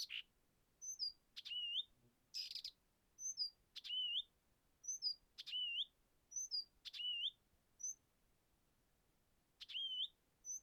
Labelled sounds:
Blyth's Reed Warbler (Acrocephalus dumetorum)
- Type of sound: song